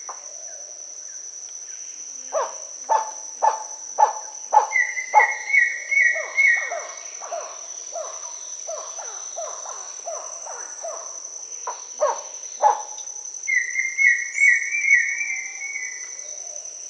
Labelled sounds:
Sungrebe (Heliornis fulica)
- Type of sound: call
- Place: Sani Lodge, Sucumbíos, Ecuador
- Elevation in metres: 240
- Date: 2019-05-10 08:00